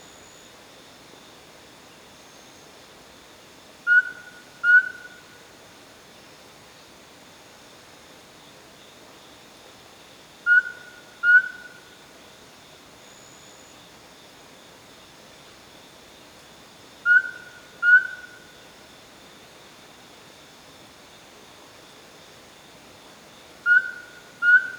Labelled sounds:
Mountain Scops Owl (Otus spilocephalus)
- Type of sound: song